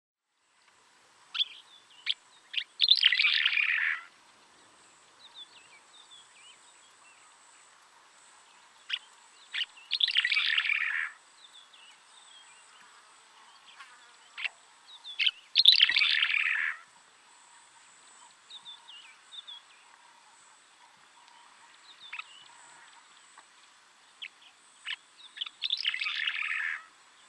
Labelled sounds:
Red-breasted Swallow (Cecropis semirufa)
- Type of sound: song
- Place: Mahango Game reserve, Namibia
- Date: 2016-11-21 9:30